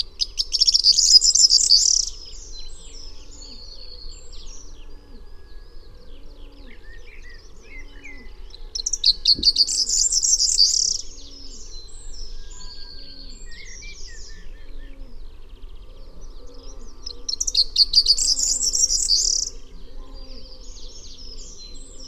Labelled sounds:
Corn Bunting (Emberiza calandra)
- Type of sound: song